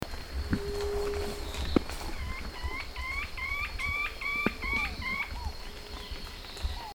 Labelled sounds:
Planalto Woodcreeper (Dendrocolaptes platyrostris)
- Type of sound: call
- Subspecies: intermedius
- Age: adult
- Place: Januária, Minas Gerais, Brazil
- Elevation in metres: 650
- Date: 2022-03-02 06:30